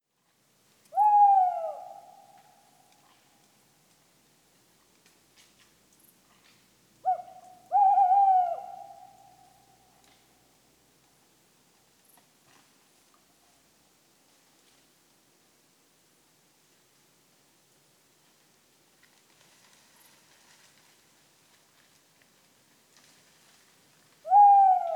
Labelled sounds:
Tawny Owl (Strix aluco)
- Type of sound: song
- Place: Puilaurens, Aude, Occitanie, France
- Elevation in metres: 950
- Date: 2020-10-30 19:00
- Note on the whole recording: Also a mammal roaming (Roe Deer?)